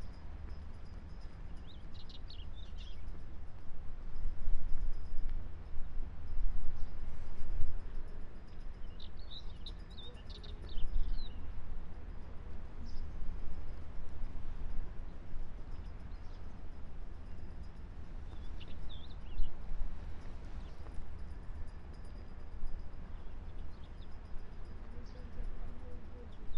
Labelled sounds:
Black Wheatear (Oenanthe leucura)
- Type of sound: song